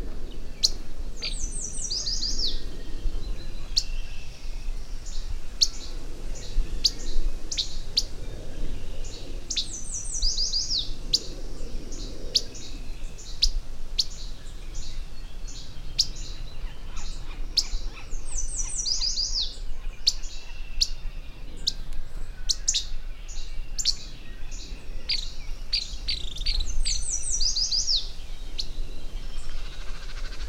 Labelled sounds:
Least Flycatcher (Empidonax minimus)
- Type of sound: call